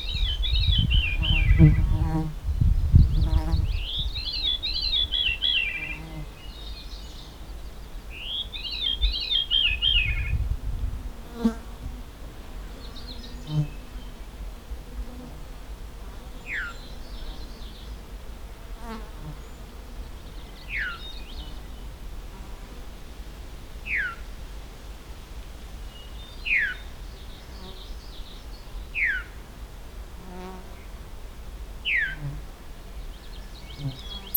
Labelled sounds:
Veery (Catharus fuscescens)